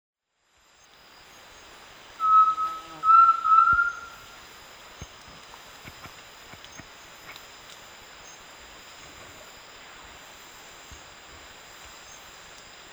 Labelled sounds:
Undulated Tinamou (Crypturellus undulatus)
- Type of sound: song
- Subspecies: yapura
- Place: Sucumbíos: 'La Selva Jungle Lodge', n bank Río Napo, Ecuador
- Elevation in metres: 220